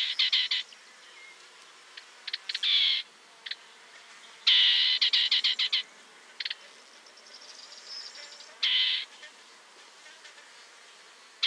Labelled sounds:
Dartford Warbler (Curruca undata)